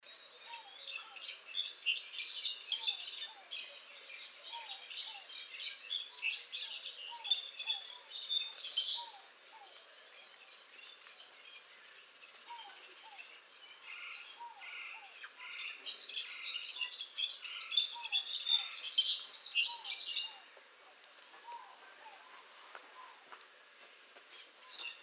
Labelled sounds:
Brown-backed Solitaire (Myadestes occidentalis)
- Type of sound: song
- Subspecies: occidentalis
- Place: Arroyo La Aduana, Álamos, Sonora, Mexico
- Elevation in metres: 500
- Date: 2016-03-20 07:36
- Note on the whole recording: multiple wintering individuals singing from a fig tree at the edge of town